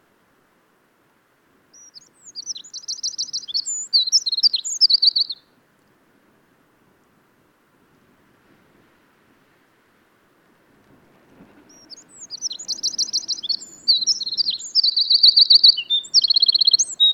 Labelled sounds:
Eurasian Wren (Troglodytes troglodytes)
- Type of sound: song